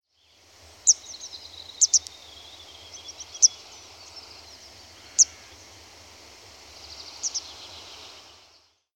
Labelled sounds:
Grey Wagtail (Motacilla cinerea)
- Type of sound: flight call
- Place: Baggböle, Umeå, Västerbottens län, Sweden
- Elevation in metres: 10
- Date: 2020-04-19 07:00